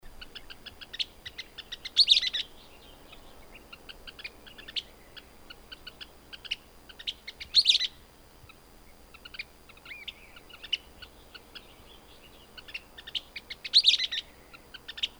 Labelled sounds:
Western Kingbird (Tyrannus verticalis)
- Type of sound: dawn song
- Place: Portal, Arizona, United States
- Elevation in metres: 1400
- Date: 2011-06-25 05:00
- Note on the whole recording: 3rd recording of this bird; many little piping notes as well by the principal bird and/or the mate